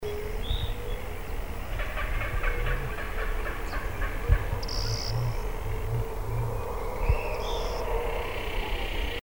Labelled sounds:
Band-tailed Guan (Penelope argyrotis)
- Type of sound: Call
- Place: Reserva Los Besotes_Vereda Los Besotes (Cerro Los Besotes), municipio Valledupar, Cesar, Colombia
- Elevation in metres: 370
- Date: 2001-05-27 07:00